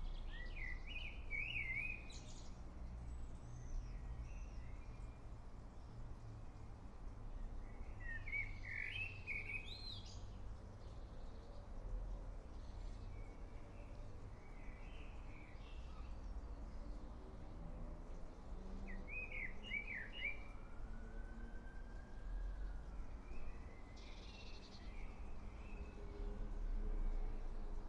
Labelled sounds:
Common Blackbird (Turdus merula)
- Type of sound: song